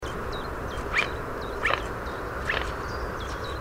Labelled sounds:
Mute Swan (Cygnus olor)
- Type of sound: call
- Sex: male
- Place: Iseo, Brescia, Lombardy, Italy
- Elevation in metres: 180
- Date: 2014-03-28 14:15